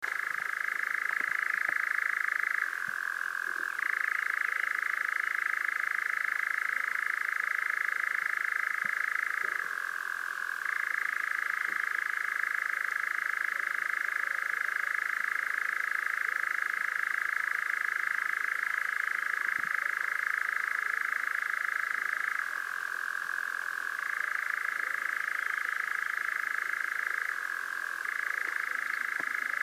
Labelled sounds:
European Nightjar (Caprimulgus europaeus)
- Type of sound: song
- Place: Syktyvdinsky District, Komi, Russian Federation
- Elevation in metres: 90
- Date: 2002-06-16 01:00
- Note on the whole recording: This bird was somewhat north from the distribution area of the species according to the maps used at the time. However, there were about five individuals singing at the general area